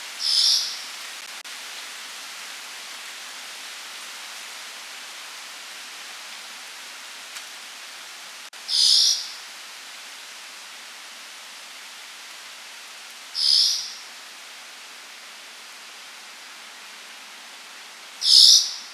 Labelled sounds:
Blue Whistling Thrush (Myophonus caeruleus)
- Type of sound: call